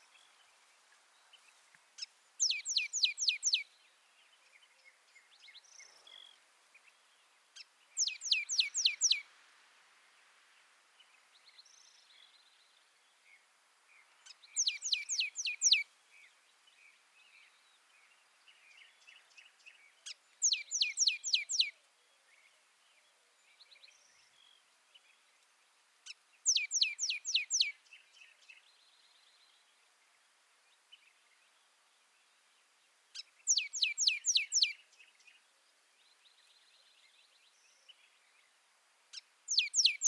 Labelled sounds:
Canyon Towhee (Melozone fusca)
- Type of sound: song